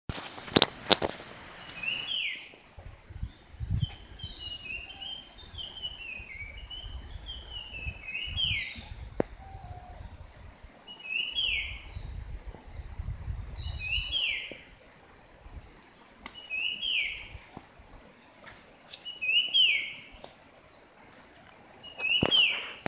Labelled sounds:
Puff-throated Babbler (Pellorneum ruficeps)
- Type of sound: song
- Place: Dandeli, Uttara Kannada, Karnataka, India
- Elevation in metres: 480
- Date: 2014-09-13 15:45